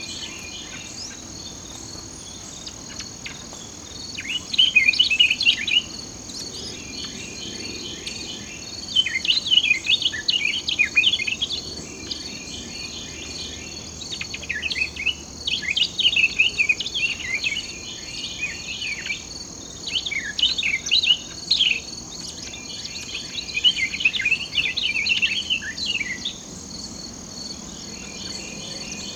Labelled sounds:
Carolina Wren (Thryothorus ludovicianus)
- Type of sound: song